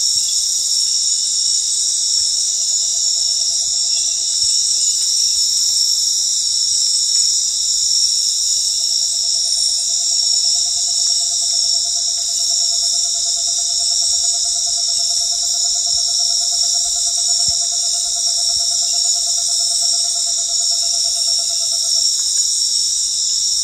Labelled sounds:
Tawny-bellied Screech Owl (Megascops watsonii)
- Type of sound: song